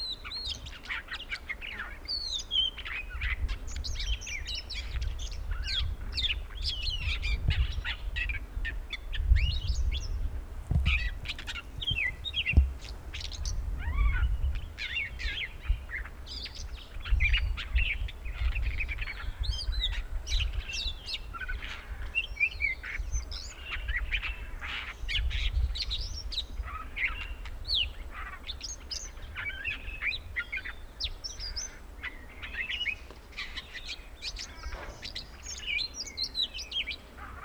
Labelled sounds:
Mocking Cliff Chat (Thamnolaea cinnamomeiventris)
- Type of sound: call